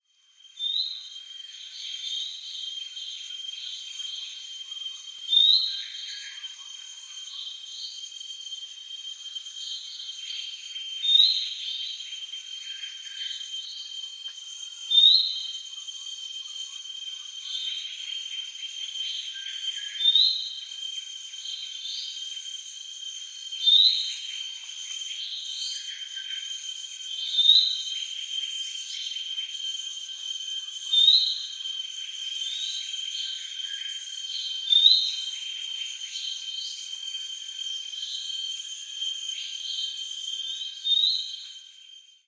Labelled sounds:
Malayan Black-capped Babbler (Pellorneum nigrocapitatum)
- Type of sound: call, song
- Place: Taman Negara National Park, Malaysia
- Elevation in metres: 110
- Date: 1988-02-19 09:30